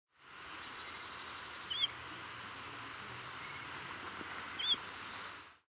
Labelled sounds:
Pine Grosbeak (Pinicola enucleator)
- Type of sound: call
- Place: Bear Creek, Seward, Kenai Peninsula Borough, Alaska, United States
- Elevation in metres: 30
- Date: 2016-06-04 17:30